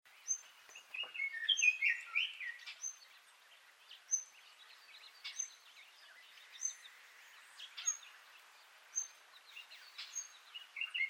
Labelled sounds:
Scott's Oriole (Icterus parisorum)
- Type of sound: call, song
- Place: Portal, Arizona, United States
- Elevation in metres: 1400
- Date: 2009-04-25 09:13